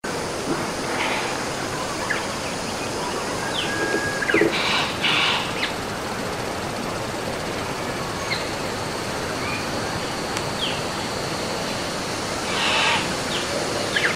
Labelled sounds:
Great Bowerbird (Chlamydera nuchalis)
- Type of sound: call
- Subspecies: orientalis
- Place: Granite Gorge, Mareeba, Queensland, Australia
- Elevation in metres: 400
- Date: 2014-12-13 16:30
- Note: A male near its bower, under a bush in a woodland close to massive boulders and a gorge